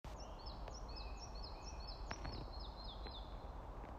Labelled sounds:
Red-breasted Flycatcher (Ficedula parva)
- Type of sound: song
- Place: Mariebergsliden, Kungälv Municipality, Västra Götalands län, Sweden
- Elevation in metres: 75
- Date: 2021-06-16 17:55